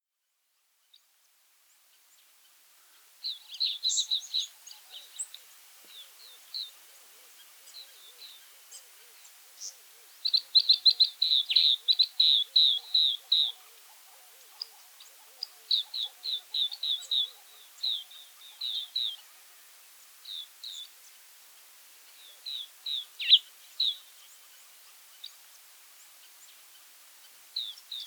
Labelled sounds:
African Green Bee-eater (Merops viridissimus)
- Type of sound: song
- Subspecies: viridissimus
- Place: Njau, Upper Saloum, Central River, Gambia
- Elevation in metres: 0
- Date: 2022-02-05 09:34